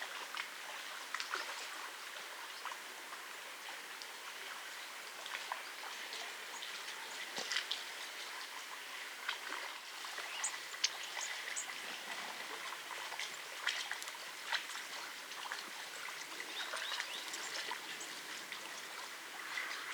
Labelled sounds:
Long-tailed Tit (Aegithalos caudatus)